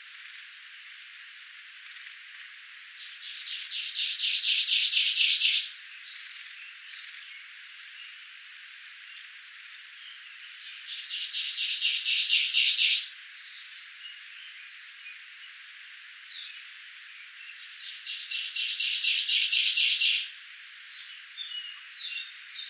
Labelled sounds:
Evergreen Forest Warbler (Bradypterus lopezi)
- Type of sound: song